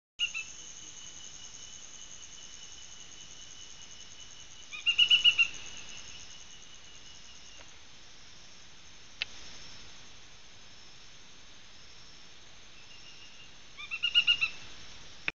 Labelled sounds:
Narino Tapaculo (Scytalopus vicinior)
- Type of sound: alerta
- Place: DMI Agualinda, Apia, Risaralda, Colombia
- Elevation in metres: 1800
- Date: 2011-04-20